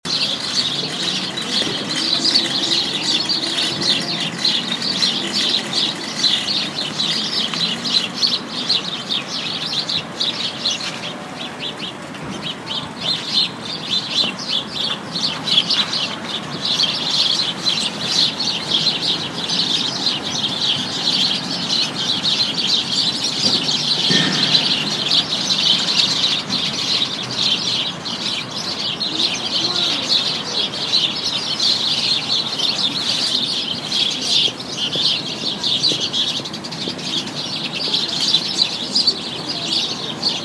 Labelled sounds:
House Sparrow (Passer domesticus)
- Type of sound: alarm call, call
- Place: Köln, Köln, Nordrhein-Westfalen, Germany
- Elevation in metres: 40
- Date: 2018-07-10 17:30